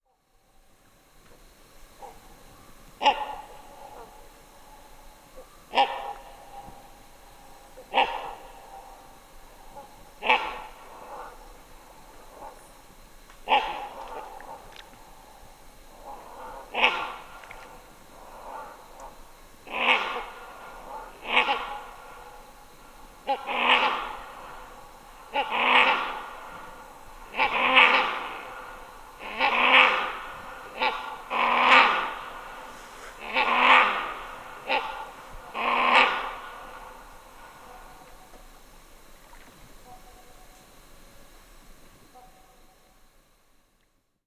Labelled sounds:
Great Hornbill (Buceros bicornis)
- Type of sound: song
- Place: Khlong Suan, Khlong Saeng Wildlife Sanctuary, Suratthani Province, Thailand
- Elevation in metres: 110
- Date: 2016-02-19 06:15